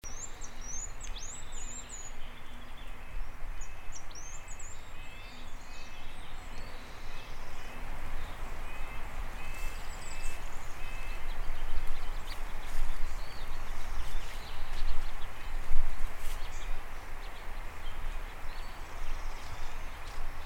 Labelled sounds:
Ruby-crowned Kinglet (Corthylio calendula)